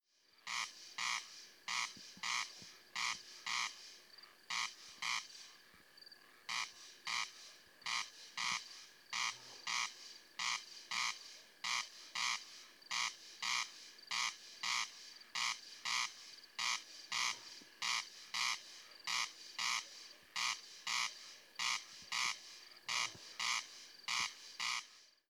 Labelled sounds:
Corn Crake (Crex crex)
- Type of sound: song
- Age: adult
- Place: Gmina Stromiec, Powiat białobrzeski, mazowieckie, Poland
- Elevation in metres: 110
- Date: 2020-06-16 22:30
- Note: Wet meadows